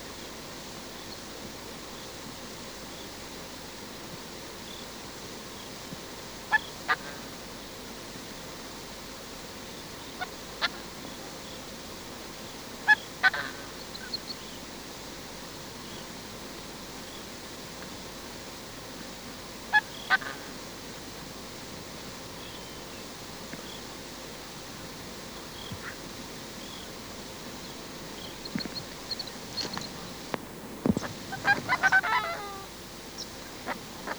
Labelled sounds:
Coscoroba Swan (Coscoroba coscoroba)
- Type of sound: call